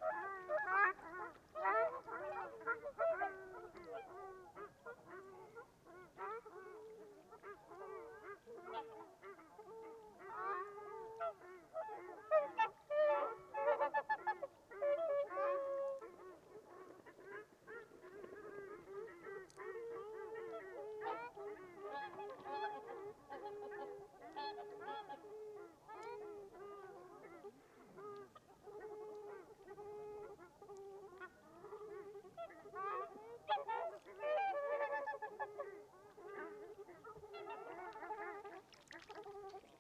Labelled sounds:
Whooper Swan (Cygnus cygnus)
- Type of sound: song